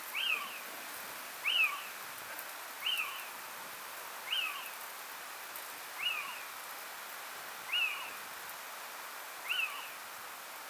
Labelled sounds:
Little Owl (Athene noctua)
- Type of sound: call, song
- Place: Villepreux, Yvelines, Île-de-France, France
- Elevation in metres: 80
- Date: 2020-03-22 00:00